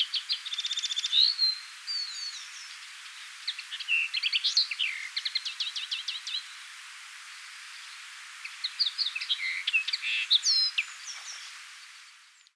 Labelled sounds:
Common Linnet (Linaria cannabina)
- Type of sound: song